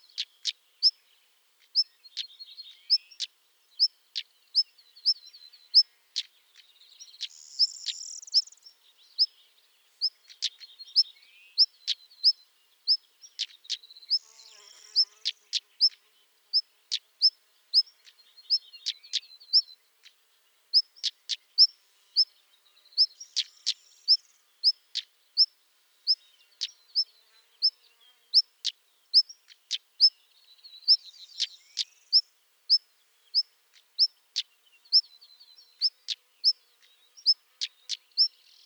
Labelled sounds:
European Stonechat (Saxicola rubicola)